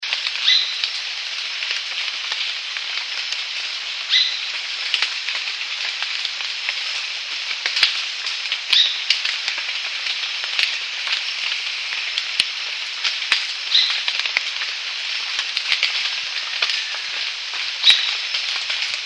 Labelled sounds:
Cinnamon-crested Spadebill (Platyrinchus saturatus)
- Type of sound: call
- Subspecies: saturatus
- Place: Rio Grande, Sierra de Imataca, Bolívar, Venezuela
- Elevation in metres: 280
- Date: 2002-05-09 06:50